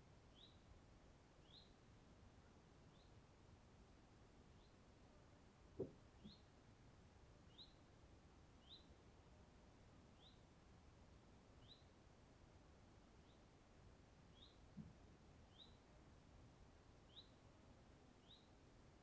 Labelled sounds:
Common Chiffchaff (Phylloscopus collybita)